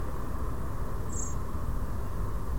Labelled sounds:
Common Blackbird (Turdus merula)
- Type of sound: flight call, nocturnal flight call
- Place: Great Britain (near Hunmanby), North Yorkshire, England, United Kingdom
- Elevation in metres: 60
- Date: 2021-02-25 18:30